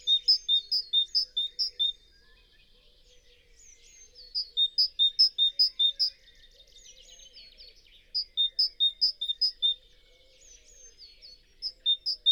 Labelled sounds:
Great Tit (Parus major)
- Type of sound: song